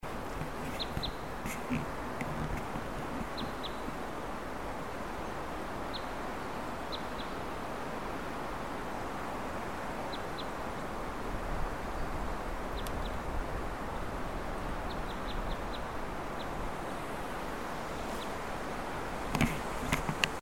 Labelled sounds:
Red Crossbill (Loxia curvirostra)
- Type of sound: call
- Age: adult
- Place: RSPB Corrimony, Highland Council, Scotland, United Kingdom
- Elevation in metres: 240
- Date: 2021-06-13 16:00
- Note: Calling single bird atop the pine